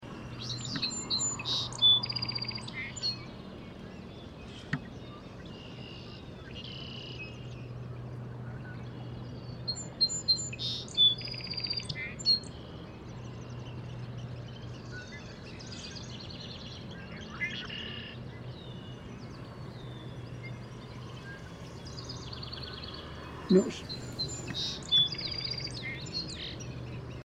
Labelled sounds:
Song Sparrow (Melospiza melodia)
- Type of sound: song
- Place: Pelee (near Leamington), Essex County, Ontario, Canada
- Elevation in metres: 180
- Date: 2019-05-19 14:00